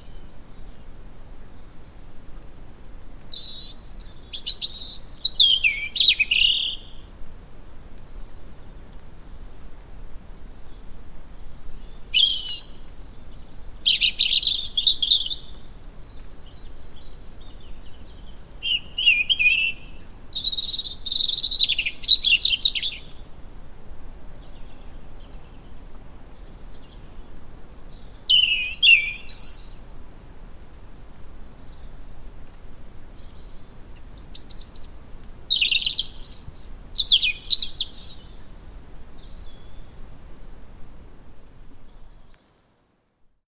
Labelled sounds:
European Robin (Erithacus rubecula)
- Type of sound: song